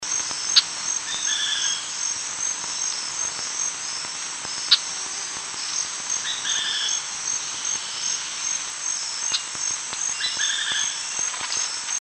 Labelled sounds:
Lesser Hornero (Furnarius minor)
- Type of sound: call
- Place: Ilha Marchantaria, south of Manaus, Brazil
- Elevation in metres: 20
- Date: 2006-01-30 09:00